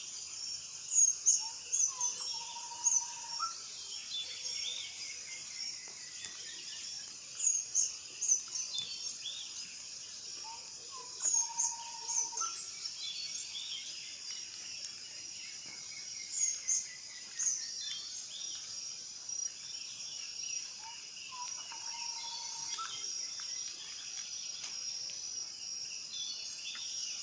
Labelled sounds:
Rufous-and-white Wren (Thryophilus rufalbus)
- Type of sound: song